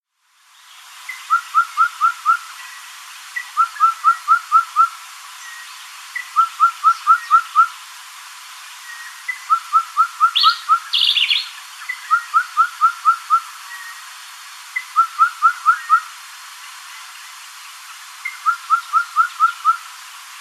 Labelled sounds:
Olive Bushshrike (Chlorophoneus olivaceus)
- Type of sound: song
- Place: Bathurst, Eastern Cape, South Africa
- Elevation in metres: 240
- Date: 2015-05-16 09:17